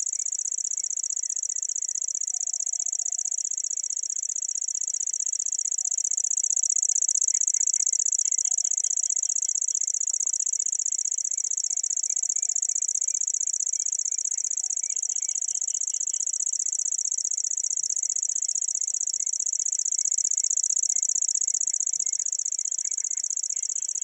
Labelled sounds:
Lanceolated Warbler (Locustella lanceolata)
- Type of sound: song